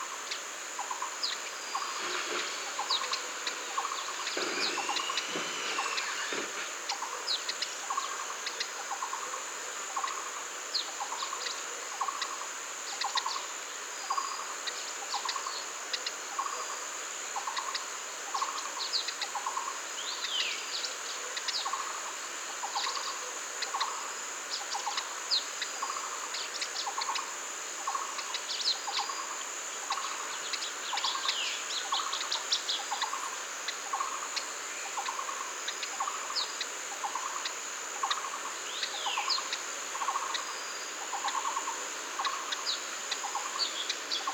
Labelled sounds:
Russet Sparrow (Passer cinnamomeus)
- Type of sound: call